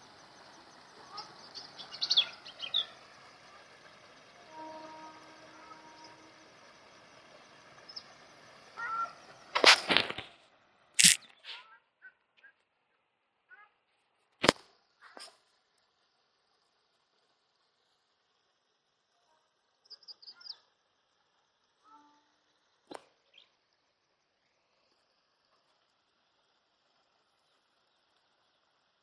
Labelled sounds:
Ruddy Shelduck (Tadorna ferruginea)
- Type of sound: call